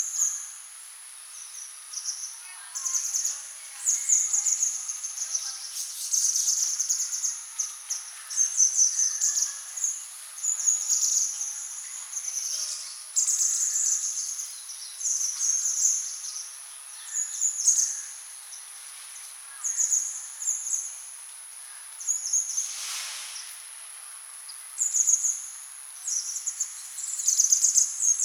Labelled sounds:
Grey Wagtail (Motacilla cinerea)
- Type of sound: call, flight call, subsong
- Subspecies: cinerea
- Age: adult
- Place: Singapore
- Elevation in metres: 10
- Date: 2022-10-23 18:30